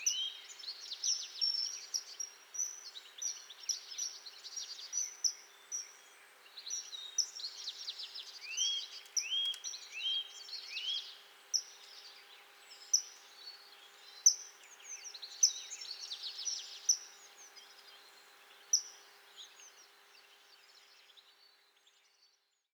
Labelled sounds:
Common Kingfisher (Alcedo atthis)
- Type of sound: song